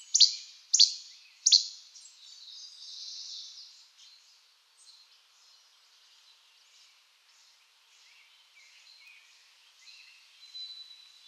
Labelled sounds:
Least Flycatcher (Empidonax minimus)
- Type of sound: song